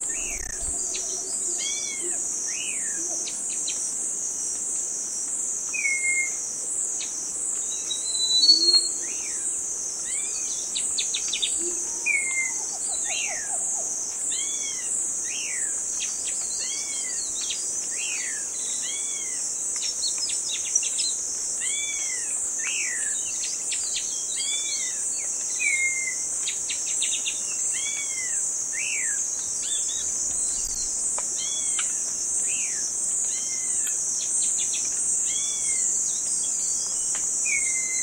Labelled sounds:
Streaked Wren-Babbler (Gypsophila brevicaudata)
- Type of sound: call, song
- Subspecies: leucosticta
- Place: Genting Highlands, Bentong, Selangor, Malaysia
- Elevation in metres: 1700
- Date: 2013-09-13 09:30